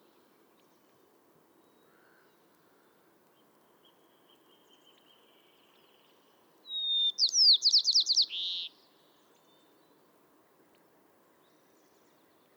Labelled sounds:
White-crowned Sparrow (Zonotrichia leucophrys)
- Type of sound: song